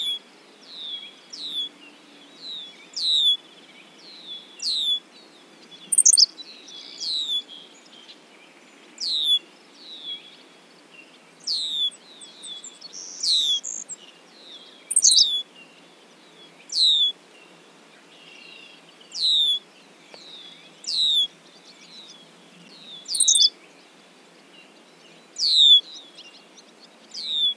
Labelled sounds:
Henslow's Sparrow (Centronyx henslowii)
- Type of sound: song